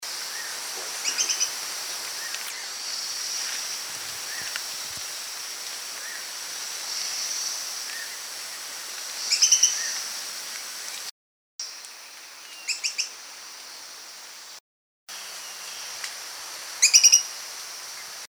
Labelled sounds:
Drab-breasted Bamboo Tyrant (Hemitriccus diops)
- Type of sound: song
- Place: Itatiaia National Park. Três Picos trail, Brazil
- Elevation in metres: 2300
- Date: 1997-11-05 14:40